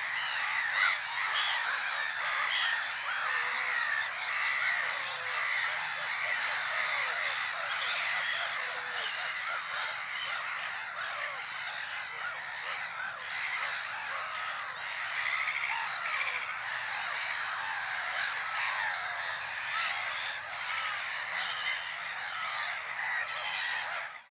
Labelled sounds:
Black-headed Gull (Chroicocephalus ridibundus)